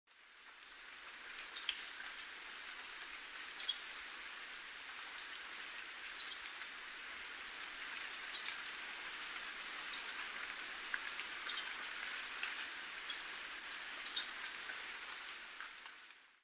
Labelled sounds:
Handsome Flycatcher (Nephelomyias pulcher)
- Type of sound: call
- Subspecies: pulcher
- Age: juvenile
- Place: Esmeraldas: San Vicente Alto, Cordillera de Lachas, Cotacachi-Cayapas Ecological Reserve, Ecuador
- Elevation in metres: 1750